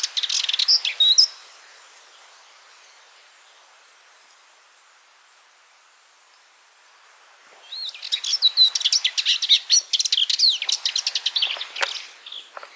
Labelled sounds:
Western Subalpine Warbler (Curruca iberiae)
- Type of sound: song